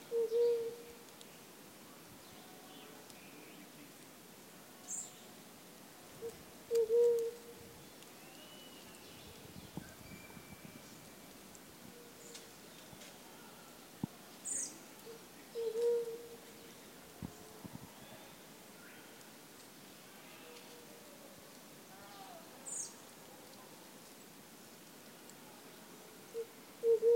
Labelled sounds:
White-tipped Dove (Leptotila verreauxi)
- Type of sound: song